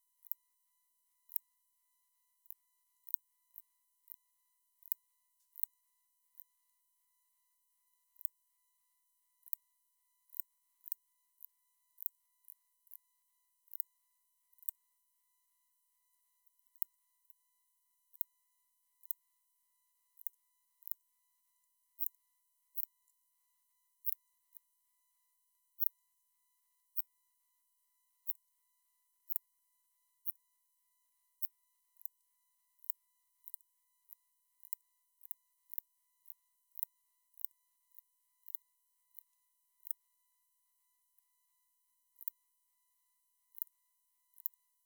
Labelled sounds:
Mediterranean Katydid (Phaneroptera nana)